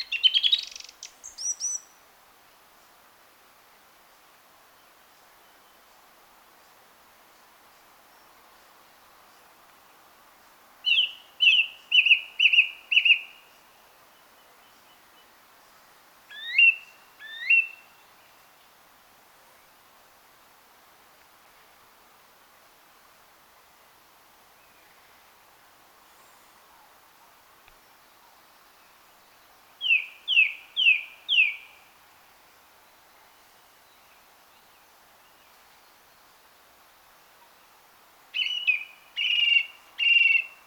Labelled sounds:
Song Thrush (Turdus philomelos)
- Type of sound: song